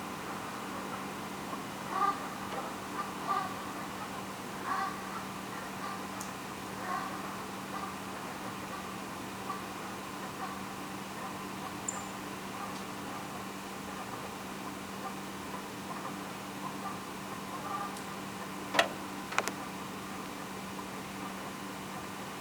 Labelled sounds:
Brant Goose (Branta bernicla)
- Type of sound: nocturnal flight call
- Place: Skanörs södra stadspark, Vellinge Municipality, Skåne län, Sweden
- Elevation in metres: 0
- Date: 2020-09-23 05:50